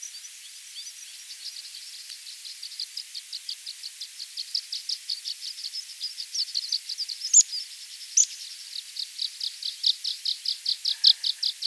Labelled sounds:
Water Pipit (Anthus spinoletta)